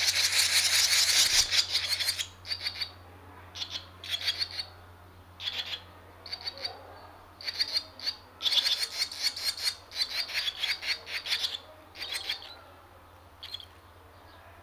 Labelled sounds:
Barn Swallow (Hirundo rustica)
- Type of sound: begging call